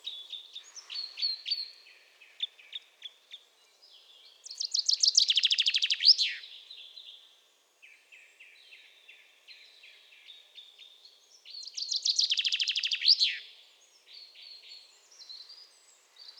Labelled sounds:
Red Crossbill (Loxia curvirostra)
- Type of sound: song
- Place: Grande-Rivière Château, Jura, Bourgogne-Franche-Comté, France
- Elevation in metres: 1200
- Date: 2021-04-02 07:30